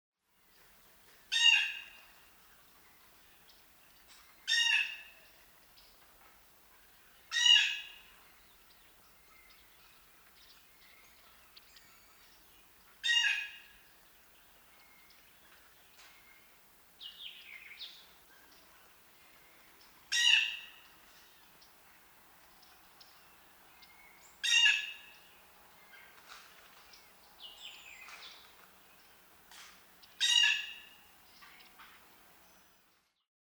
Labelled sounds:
Blue Jay (Cyanocitta cristata)
- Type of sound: call
- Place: Oak Hammock Trail, Merritt Island NWR, Brevard County, Florida, United States
- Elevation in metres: 0
- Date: 2014-01-19 08:13
- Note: moving along the tops of the large oak trees